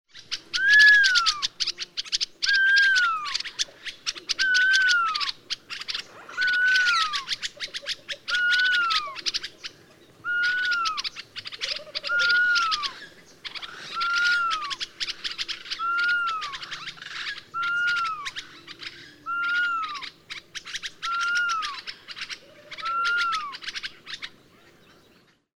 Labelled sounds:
Pearl-spotted Owlet (Glaucidium perlatum)
- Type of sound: call
- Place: Janjanbureh, Janjanbureh, Central River, Gambia
- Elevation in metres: 10
- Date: 2018-06-23 10:00